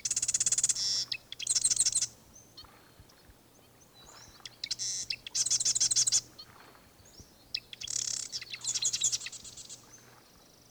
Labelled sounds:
Marsh Wren (Cistothorus palustris)
- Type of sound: song